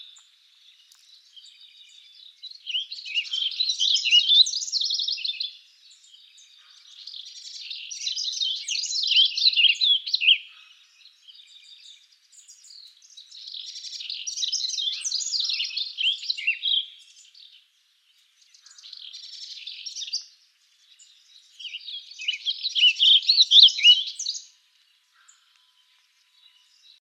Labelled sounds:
Warbling Vireo (Vireo gilvus)
- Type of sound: song